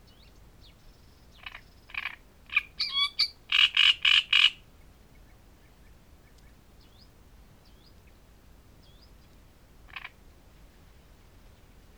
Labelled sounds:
Great Reed Warbler (Acrocephalus arundinaceus)
- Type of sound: song